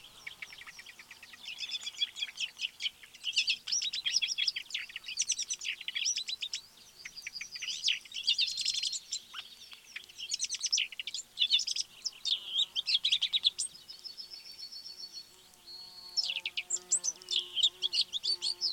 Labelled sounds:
Red-backed Shrike (Lanius collurio)